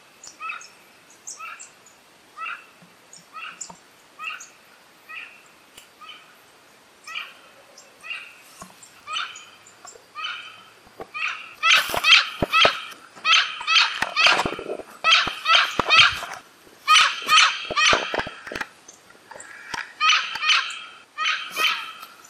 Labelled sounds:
Vinaceous-breasted Amazon (Amazona vinacea)
- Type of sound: flight call
- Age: adult
- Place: Urupema. Pousada Rio dos Touros, Santa Catarina, Brazil
- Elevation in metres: 1400
- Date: 2022-05-12 14:13